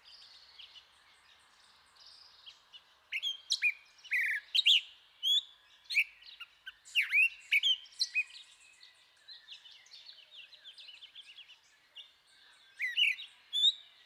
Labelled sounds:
Curve-billed Thrasher (Toxostoma curvirostre)
- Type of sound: song